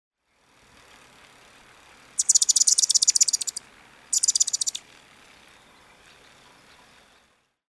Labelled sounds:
Anna's Hummingbird (Calypte anna)
- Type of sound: flight call
- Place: Monument Rd and nearby trails, Tijuana River Valley, San Diego, California, United States
- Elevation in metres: 10
- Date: 2019-08-18 08:00
- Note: interaction at flower